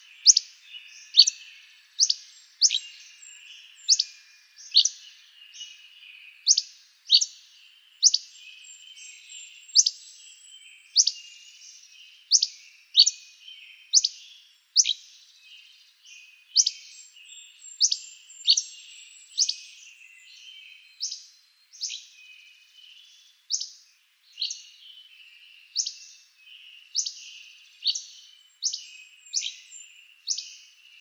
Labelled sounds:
Hammond's Flycatcher (Empidonax hammondii)
- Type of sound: dawn song